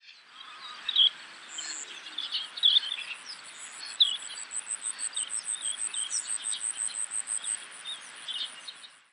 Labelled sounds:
Long-toed Stint (Calidris subminuta)
- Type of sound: flight call
- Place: Ch'reav, Siem Reap, Cambodia
- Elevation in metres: 10
- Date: 2022-10-20 07:00